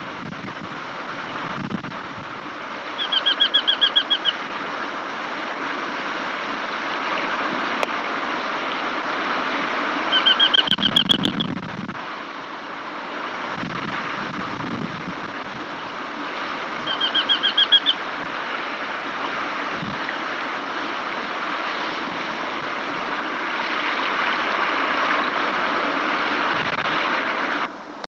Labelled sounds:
Paramo Tapaculo (Scytalopus opacus)
- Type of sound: call